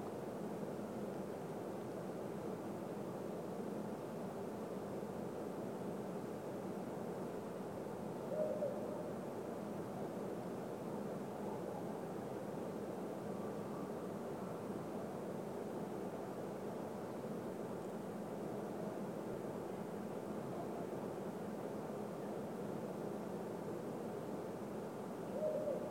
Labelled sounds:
Himalayan Owl (Strix nivicolum)
- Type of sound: song